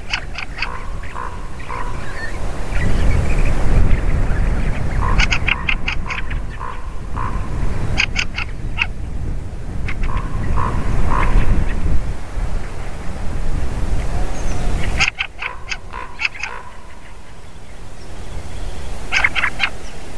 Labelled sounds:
Fieldfare (Turdus pilaris)
- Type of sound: song